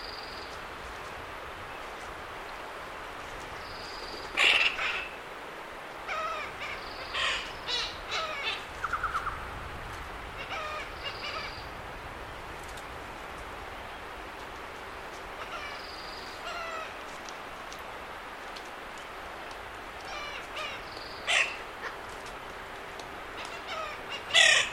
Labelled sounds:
Magellanic Woodpecker (Campephilus magellanicus)
- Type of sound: call